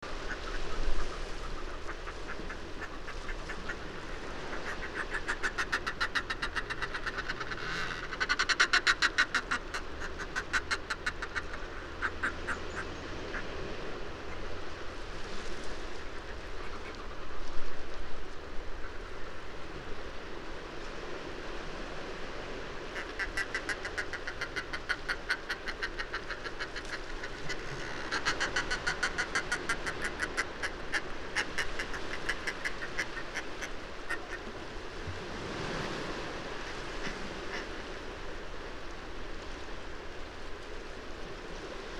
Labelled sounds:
Northern Fulmar (Fulmarus glacialis)
- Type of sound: song
- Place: Fréhel, Cotes-d'Armor, Brittany, France
- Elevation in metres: 10
- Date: 2006-04-11 11:30